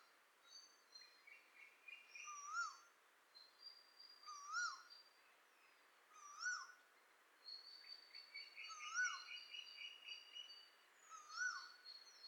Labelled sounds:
Asian Koel (Eudynamys scolopaceus)
- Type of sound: call